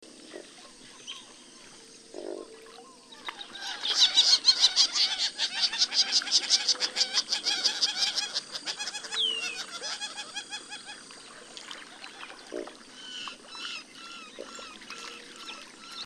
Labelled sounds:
Wattled Jacana (Jacana jacana)
- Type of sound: call
- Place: Munoz, Apure, Venezuela
- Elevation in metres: 80
- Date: 2009-02-23 08:30